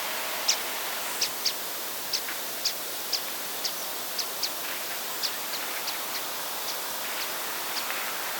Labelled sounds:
Blyth's Pipit (Anthus godlewskii)
- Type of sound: flight call
- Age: adult
- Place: 大宁水库及其东部永定河废弃河道, Beijing, China
- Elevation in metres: 60
- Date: 2022-09-12 06:58